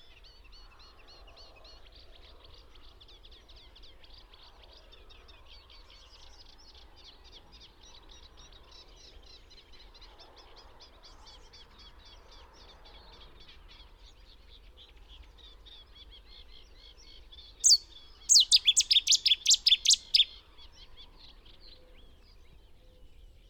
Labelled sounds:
Cetti's Warbler (Cettia cetti)
- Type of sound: song